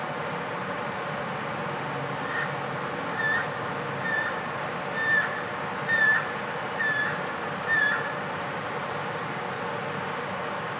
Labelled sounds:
Great Spotted Cuckoo (Clamator glandarius)
- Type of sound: nocturnal flight call
- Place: Montpellier, Hérault, Occitanie, France
- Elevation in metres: 40
- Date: 2023-03-17 21:14